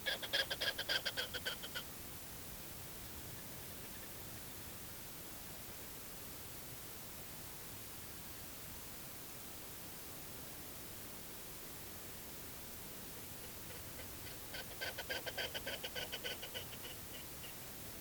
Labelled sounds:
Magellanic Snipe (Gallinago magellanica)